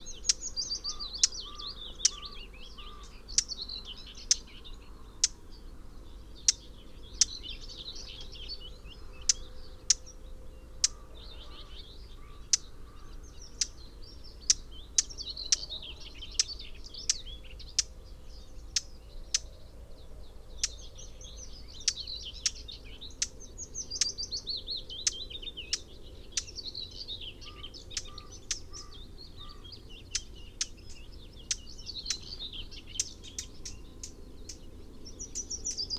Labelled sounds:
Lesser Whitethroat (Curruca curruca)
- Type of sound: call
- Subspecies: curruca
- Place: Ryedale District, (near Weaverthorpe), North Yorkshire, England, United Kingdom
- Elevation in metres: 100
- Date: 2019-07-19 05:37
- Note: Lesser whitethroat call ... not filtered ... SASS ... background noise